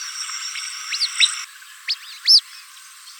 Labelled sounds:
White-backed Duck (Thalassornis leuconotus)
- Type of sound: call
- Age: adult
- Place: City of Matlosana (near Erma), Southern DC, North West, South Africa
- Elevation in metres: 1500
- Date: 2021-01-30 09:00
- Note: Four ducks sleeping on water in dam. Every now and then one would wake and call. I managed to get three different calls and combined them in one clip